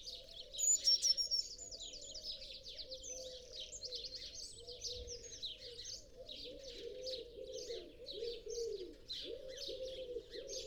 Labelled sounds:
Eurasian Blue Tit (Cyanistes caeruleus)
- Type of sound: call